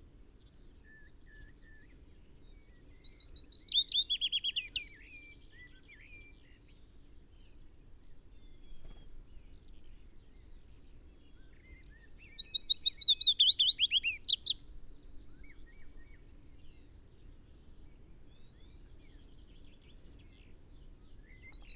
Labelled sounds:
Willow Warbler (Phylloscopus trochilus)
- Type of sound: song